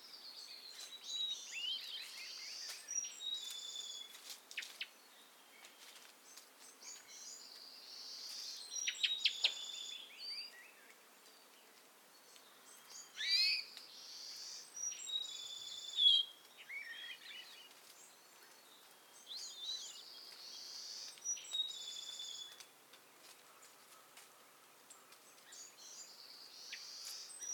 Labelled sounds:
Hermit Thrush (Catharus guttatus)